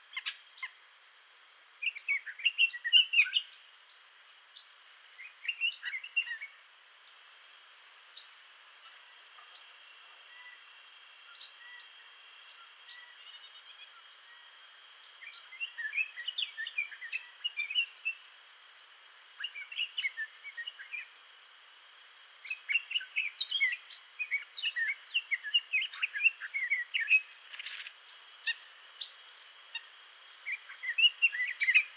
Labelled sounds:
Scott's Oriole (Icterus parisorum)
- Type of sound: subsong